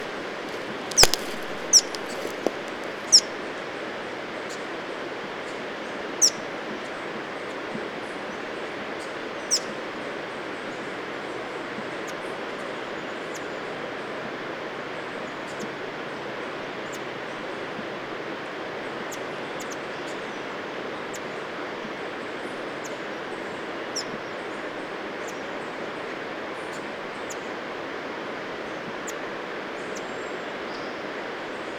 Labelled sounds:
Golden Tanager (Tangara arthus)
- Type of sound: call
- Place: Camino Shueller, Yulitunqui, Pozuzo, Pasco, Peru
- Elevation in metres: 1000
- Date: 2010-08-24 7:05
- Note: On the ID: I did see two T.arthus where I was pointing the mic, and pretty close. The first calls, with a clear harmonics,sound quite different from others on XC. It is possible some other bird was present